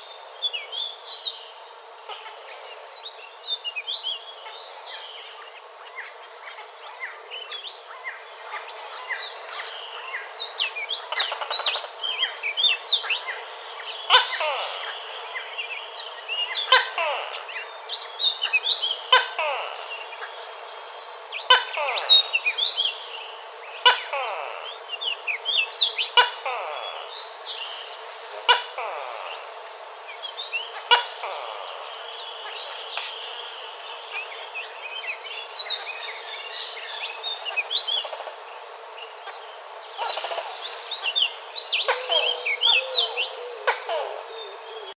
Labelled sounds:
Ashy-bellied White-eye (Zosterops citrinella)
- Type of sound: song